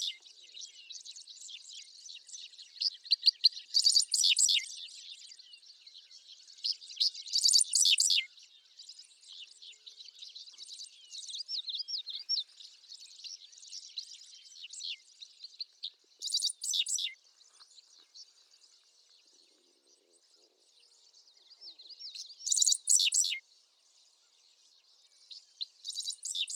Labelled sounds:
Dickcissel (Spiza americana)
- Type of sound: song